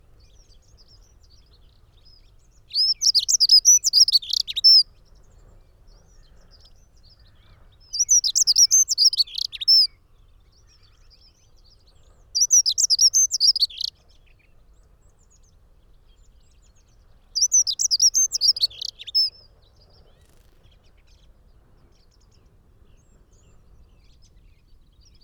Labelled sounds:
Dunnock (Prunella modularis)
- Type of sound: song
- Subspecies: occidentalis
- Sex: male
- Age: adult
- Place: Ryedale District, (near Helperthorpe), North Yorkshire, England, United Kingdom
- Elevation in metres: 80
- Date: 2021-02-22 07:11